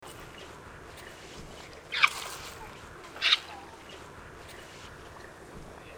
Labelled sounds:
African Snipe (Gallinago nigripennis)
- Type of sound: call
- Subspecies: aequatorialis
- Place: Dinsho wetlands, Ethiopia
- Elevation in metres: 3000
- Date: 2014-12-30 17:00
- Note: calls from a bird flushing from the edge of a large pond in an open, grazed grassy area